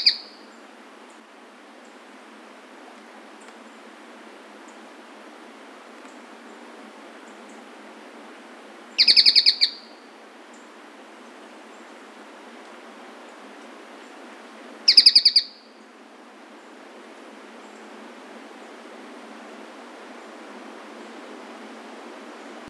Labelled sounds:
Silvery-fronted Tapaculo (Scytalopus argentifrons)
- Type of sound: alarm call